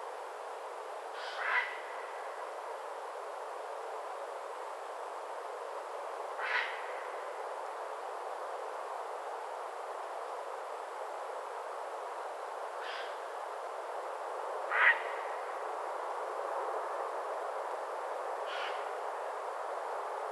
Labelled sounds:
Grey Heron (Ardea cinerea)
- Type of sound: flight call